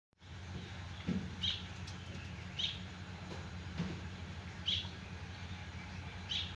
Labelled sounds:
Red-rumped Swallow (Cecropis daurica)
- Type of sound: begging call, call, song
- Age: juvenile
- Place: Bardez (near Penha de França), North Goa, Goa, India
- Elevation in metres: 40
- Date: 2018-06-28 07:54
- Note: Two individuals perched on a window grill a few feet away. Another individual seen feeding them in response to the call